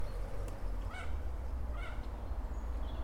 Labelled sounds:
Mandarin Duck (Aix galericulata)
- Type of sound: flight call
- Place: Great Britain (near Wrench Green), North Yorkshire, England, United Kingdom
- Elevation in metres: 50
- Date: 2021-04-12 06:00